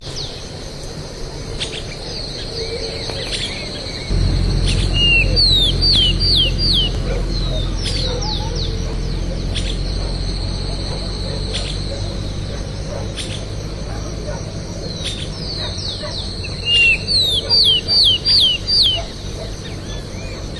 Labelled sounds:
Variable Oriole (Icterus pyrrhopterus)
- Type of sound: song
- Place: Desembocadura del Arroyo San Antonio, Uruguay
- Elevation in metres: 14
- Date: 2012-12-01 20:30